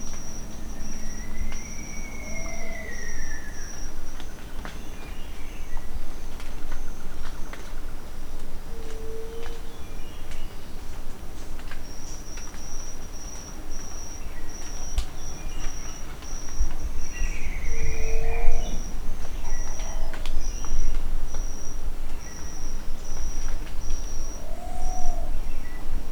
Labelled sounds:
Short-billed Pigeon (Patagioenas nigrirostris)
- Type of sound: song